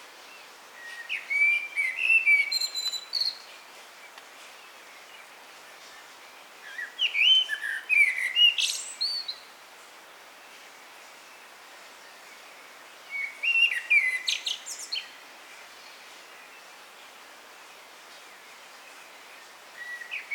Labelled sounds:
Common Blackbird (Turdus merula)
- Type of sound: song